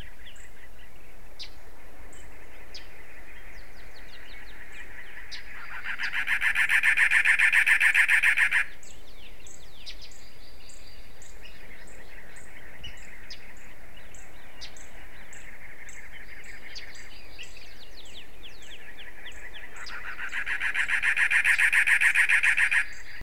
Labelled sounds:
Cactus Wren (Campylorhynchus brunneicapillus)
- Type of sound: song